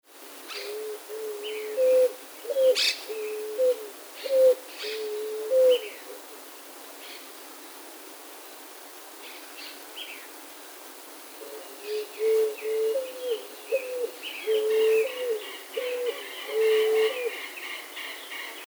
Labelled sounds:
West Peruvian Dove (Zenaida meloda)
- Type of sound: song
- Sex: male
- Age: adult
- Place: La Florida, Santiago, Región Metropolitana, Chile
- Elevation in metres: 700
- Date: 2021-01-01 09:00